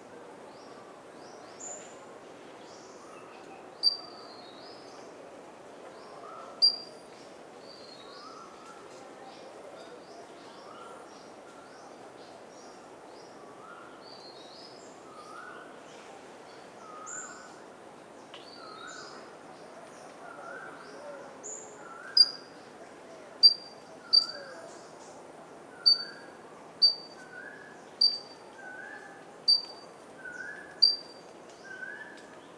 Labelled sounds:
Sakhalin Leaf Warbler (Phylloscopus borealoides)
- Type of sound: call